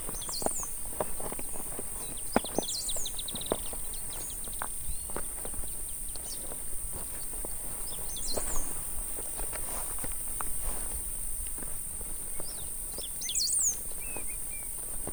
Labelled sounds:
Ibera Seedeater (Sporophila digiacomoi)
- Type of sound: song